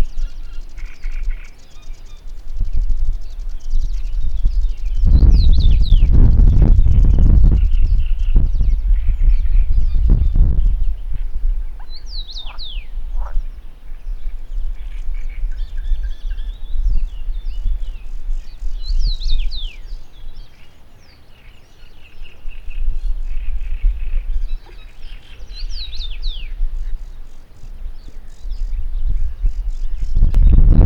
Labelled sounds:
Common Rosefinch (Carpodacus erythrinus)
- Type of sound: song